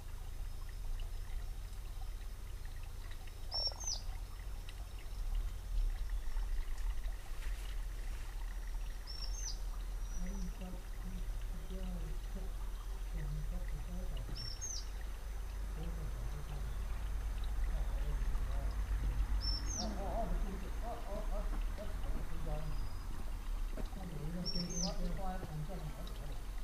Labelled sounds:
Taiwan Fulvetta (Fulvetta formosana)
- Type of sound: song